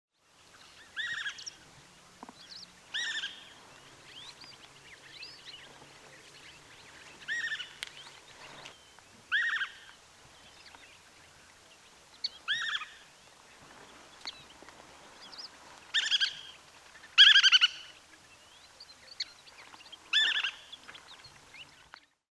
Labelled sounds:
Rouget's Rail (Rougetius rougetii)
- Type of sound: song
- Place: Sanetti Plateau, Bale mountains, Ethiopia
- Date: 2015-12-10 7:00